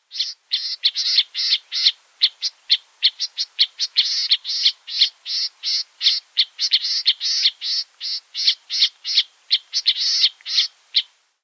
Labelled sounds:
Yellow-breasted Apalis (Apalis flavida)
- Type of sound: duet
- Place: Ndlambe Local Municipality (near Boesmansriviermond), Western District, Eastern Cape, South Africa
- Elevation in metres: 10
- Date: 2021-07-16 10:12
- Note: Pair calling from dense scrub above a forested valley